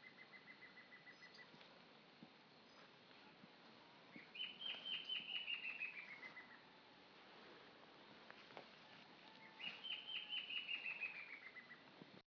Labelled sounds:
Parker's Antbird (Cercomacroides parkeri)
- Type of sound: song